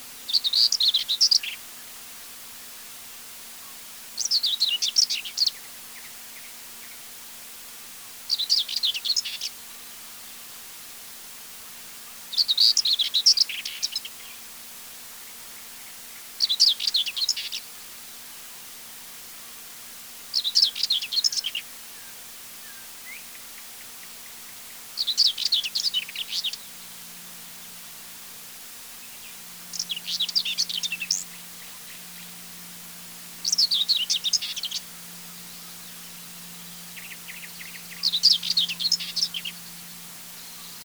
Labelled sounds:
Common Whitethroat (Curruca communis)
- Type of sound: song